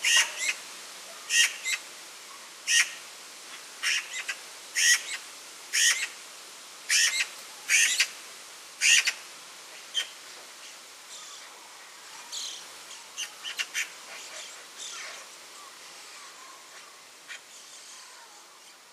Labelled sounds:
Eurasian Magpie (Pica pica)